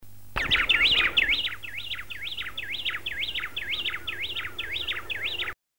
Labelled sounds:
Buff-breasted Wren (Cantorchilus leucotis)
- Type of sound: song
- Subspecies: leucotis
- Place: Colombia Arroyo Leon (a 2 km de la sede Norte de la Universidad del Atlantico), Barranquilla, Atlantico, Colombia
- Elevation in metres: 4
- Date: 2001-05-11 08:22